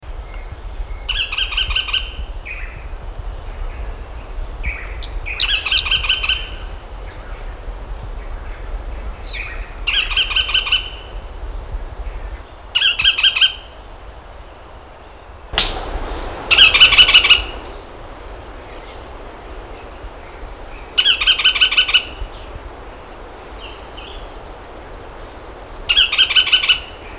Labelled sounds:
White-eyed Foliage-gleaner (Automolus leucophthalmus)
- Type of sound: alarm call, call, song
- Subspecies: sulphurascens
- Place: Fazenda Capricornio, Ubatuba, Brazil
- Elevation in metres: 30
- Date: 2001-10-22 07:00